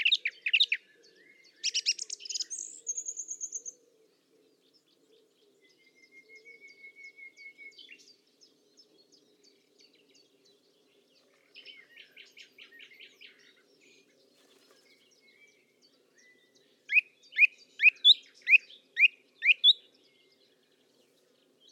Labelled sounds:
Song Thrush (Turdus philomelos)
- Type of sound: song